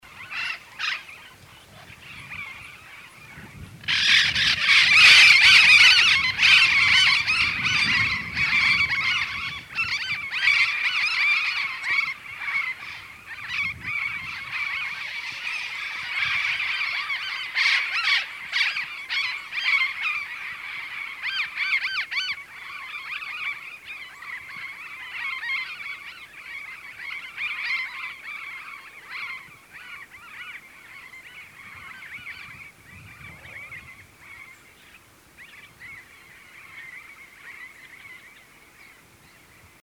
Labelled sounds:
Yellow-eared Parrot (Ognorhynchus icterotis)
- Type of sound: birds take-ooff from roost
- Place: Antioquia: below Méjico, Colombia
- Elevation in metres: 2950
- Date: 2004-08-20 05:55
- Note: Tape ref. A 334-342